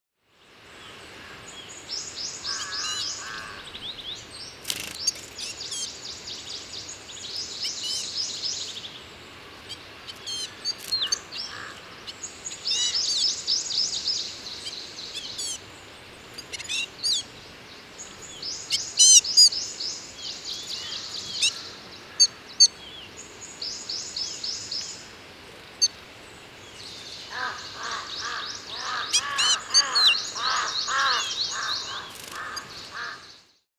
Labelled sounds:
Rufous-naped Tit (Periparus rufonuchalis)
- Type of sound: call
- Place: Yusmarg, Jammu and Kashmir, India
- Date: 2019-06-26 6:05